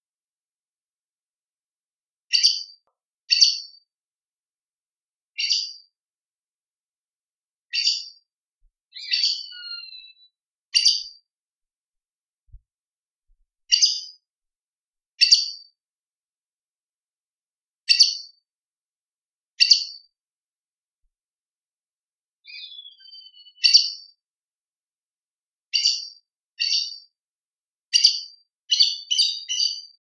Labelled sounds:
Fiery-billed Aracari (Pteroglossus frantzii)
- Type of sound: call